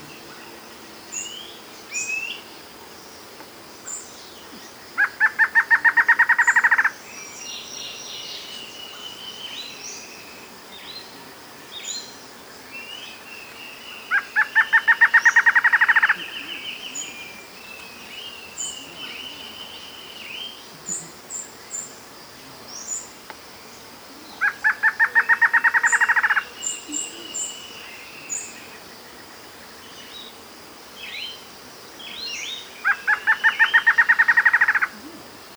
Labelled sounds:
Planalto Slaty Antshrike (Thamnophilus pelzelni)
- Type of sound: song